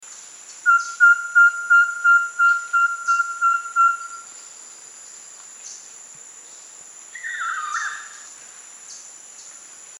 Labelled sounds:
Central American Pygmy Owl (Glaucidium griseiceps)
- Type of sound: song
- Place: Cerro Pirre (lower), Panama
- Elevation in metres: 90
- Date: 2016-12-15